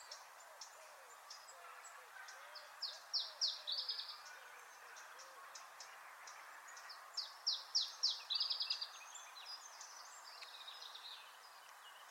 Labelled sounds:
Iberian Chiffchaff (Phylloscopus ibericus)
- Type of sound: song